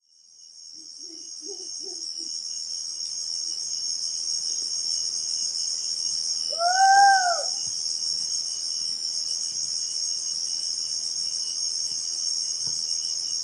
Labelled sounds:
Mottled Owl (Strix virgata)
- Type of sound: call, song
- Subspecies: borelliana
- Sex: female, male
- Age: adult
- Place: Acceso a Complejo Don Rodolfo, Departamento Candelaria, Misiones, Argentina
- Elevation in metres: 260
- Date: 2022-01-10 22:00
- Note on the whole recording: Una Pareja vocalizando desde el borde de selva. El área del registro se constituye en un ambiente de selvas en galería y mogotes, perteneciente al distrito de Campos